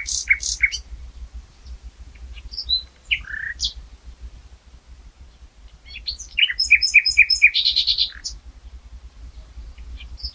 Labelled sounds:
Common Nightingale (Luscinia megarhynchos)
- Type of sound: song